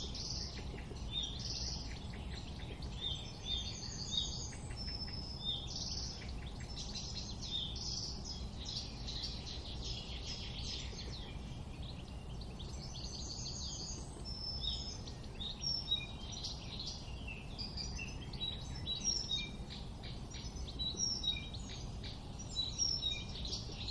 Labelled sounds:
Blyth's Reed Warbler (Acrocephalus dumetorum)